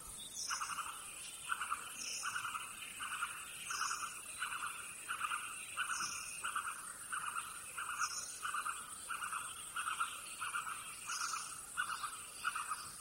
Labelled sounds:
Moustached Barbet (Psilopogon incognitus)
- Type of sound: call
- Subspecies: eurous
- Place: (Phnom Aoral) ឃុំ ត្រពាំងជោ, ស្រុកឱរ៉ាល់, ខេត្តកំពង់ស្ពឺ, Cambodia
- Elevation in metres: 1700
- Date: 2015-02-15 10:30